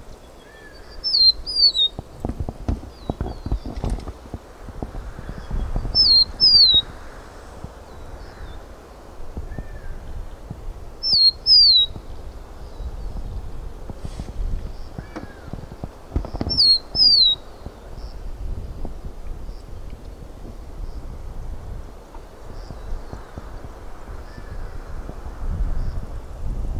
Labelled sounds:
Rufous-naped Lark (Mirafra africana)
- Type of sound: call